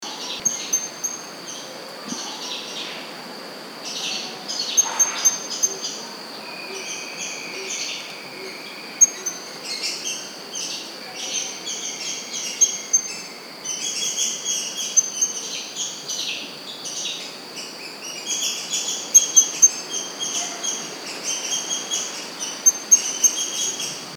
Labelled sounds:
Damar Flycatcher (Ficedula henrici)
- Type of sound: call
- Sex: male
- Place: Wulur, Damar Island, Southwest Maluku, Indonesia
- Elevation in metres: 320
- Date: 2013-10-25 09:17
- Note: Same bird as XC156541, and probably the same male as XC156537. These birds were in tall forest in good condition